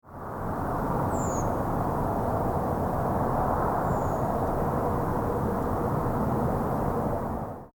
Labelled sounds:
Redwing (Turdus iliacus)
- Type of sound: flight call, nocturnal flight call
- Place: Pihlajamäki, Helsinki, Uusimaa, Finland
- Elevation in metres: 40
- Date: 2019-04-18 00:17